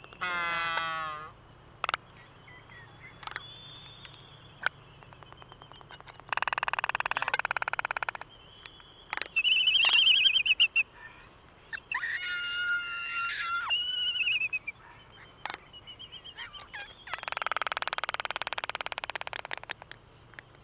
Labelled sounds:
Laysan Albatross (Phoebastria immutabilis)